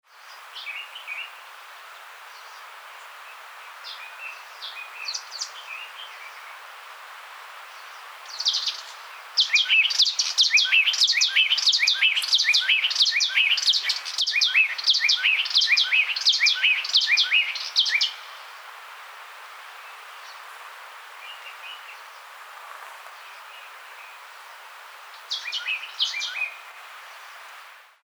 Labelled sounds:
Chubb's Cisticola (Cisticola chubbi)
- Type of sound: call, duet, song
- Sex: female, male
- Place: Mgahinga National Park, Kisoro, Uganda
- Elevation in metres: 2400
- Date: 2015-02-24 08:46